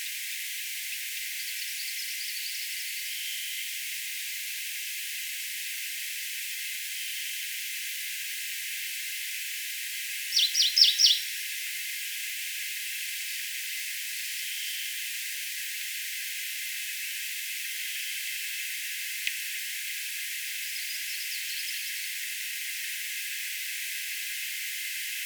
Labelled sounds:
Dusky Warbler (Phylloscopus fuscatus)
- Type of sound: song